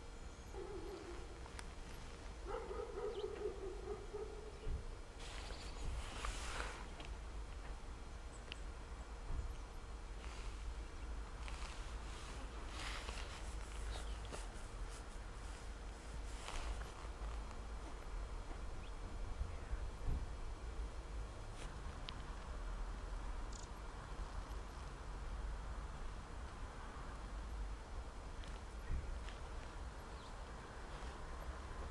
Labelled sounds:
Eurasian Tree Sparrow (Passer montanus)
- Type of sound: call
- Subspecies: montanus
- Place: Gmina Kęty (near Kęty), Powiat oświęcimski, Małopolskie, Poland
- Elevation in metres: 280
- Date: 2022-01-14 12:10
- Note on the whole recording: wintering birds in a garden